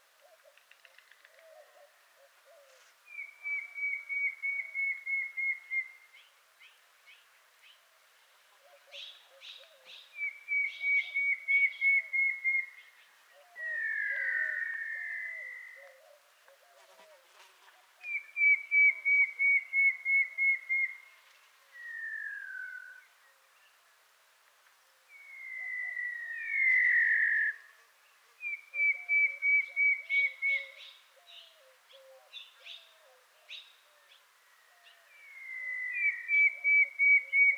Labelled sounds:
Montezuma Quail (Cyrtonyx montezumae)
- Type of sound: duet